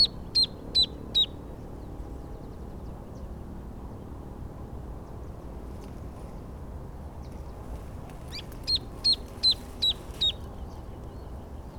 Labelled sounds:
Freckle-breasted Thornbird (Phacellodomus striaticollis)
- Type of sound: song